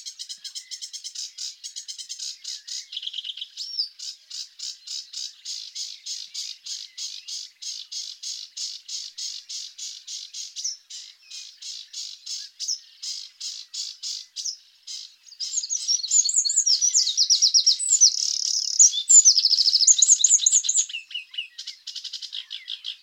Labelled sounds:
Sedge Warbler (Acrocephalus schoenobaenus)
- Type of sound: song